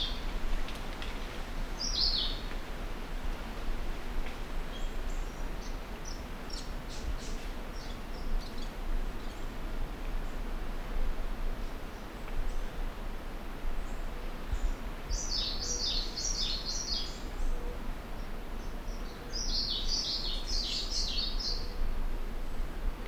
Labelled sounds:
Lesser Greenlet (Pachysylvia decurtata)
- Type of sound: song